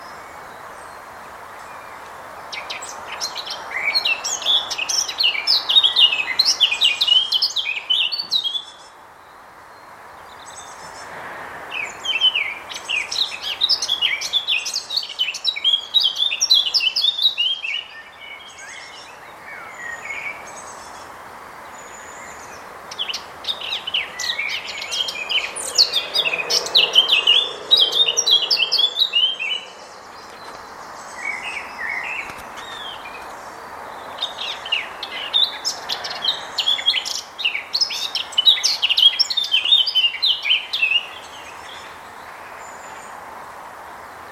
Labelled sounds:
Eurasian Blackcap (Sylvia atricapilla)
- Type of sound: song
- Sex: male
- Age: adult
- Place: Great Britain (near Himley), Staffordshire, England, United Kingdom
- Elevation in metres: 110
- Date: 2021-05-25 09:30
- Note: Male,singing form tall Field Maple